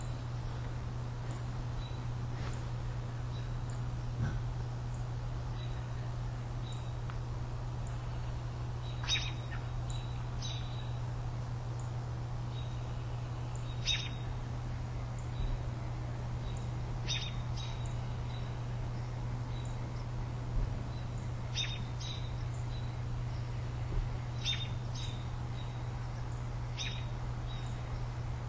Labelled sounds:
American Robin (Turdus migratorius)
- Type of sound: call